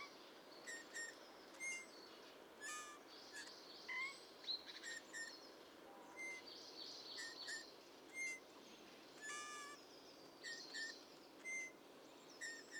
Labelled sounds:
Eurasian Bullfinch (Pyrrhula pyrrhula)